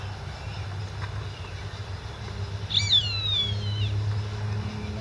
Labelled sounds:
Roadside Hawk (Rupornis magnirostris)
- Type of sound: call
- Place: Soto Cano Air Base, Palmerola, Comayagua, Honduras
- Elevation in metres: 650
- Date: 2014-06-12 11:00